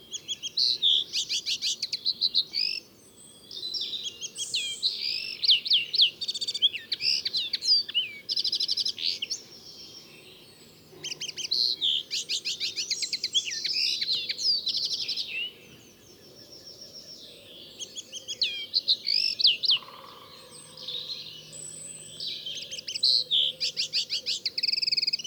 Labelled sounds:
Common Linnet (Linaria cannabina)
- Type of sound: song